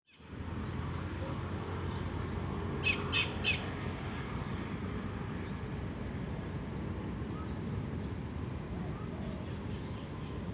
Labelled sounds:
Collared Kingfisher (Todiramphus chloris)
- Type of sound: call
- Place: Tambon Sai Ma, Amphoe Mueang Nonthaburi, Chang Wat Nonthaburi, Thailand
- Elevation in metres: 10
- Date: 2018-02-07 08:30